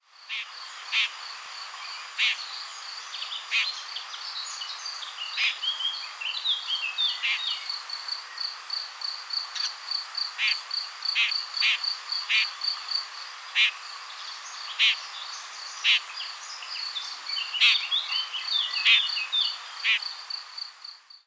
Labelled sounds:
Red-backed Shrike (Lanius collurio)
- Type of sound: call
- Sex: male
- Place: Arrondissement de Tarbes (near Sariac-Magnoac), Hautes-Pyrénées, Occitanie, France
- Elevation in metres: 260
- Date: 2022-05-29 17:34
- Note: Tascam DR05X and Dodotronic parabole. And the river le Gers